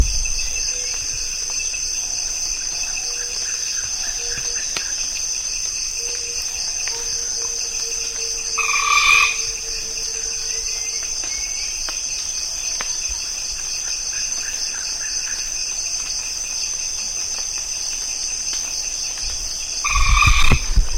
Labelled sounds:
Rufous-sided Broadbill (Smithornis rufolateralis)
- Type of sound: call, song
- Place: Kakum NP (Abrufo Forest), Ghana
- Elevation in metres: 170
- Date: 2016-11-12 16:00